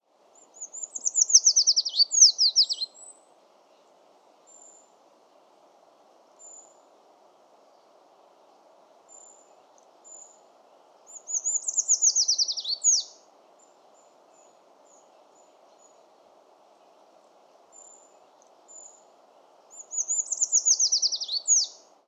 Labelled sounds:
Eurasian Treecreeper (Certhia familiaris)
- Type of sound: call, song
- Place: Klabböle, Umeå, Västerbottens län, Sweden
- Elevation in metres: 60
- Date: 2019-08-03 06:00